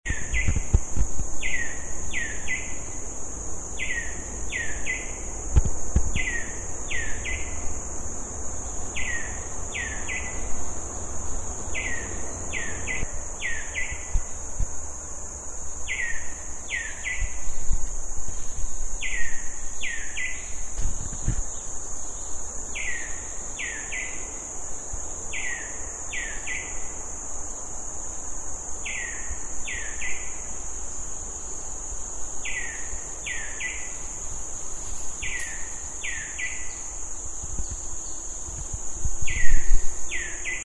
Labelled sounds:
African Emerald Cuckoo (Chrysococcyx cupreus)
- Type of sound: call
- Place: Mabira forest, Mukono, Central Region, Uganda
- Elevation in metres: 1200
- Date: 2014-04-04 10:30